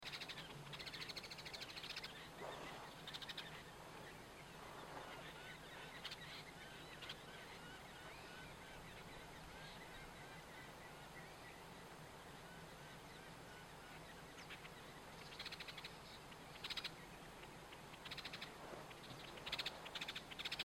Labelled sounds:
Chestnut-crowned Babbler (Pomatostomus ruficeps)
- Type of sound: call
- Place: Brookfield Conservation Park, SA, Australia
- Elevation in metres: 80
- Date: 2015-07-20 14:00
- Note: A large family of birds squabbling and appearing to chase each other on the ground through bushes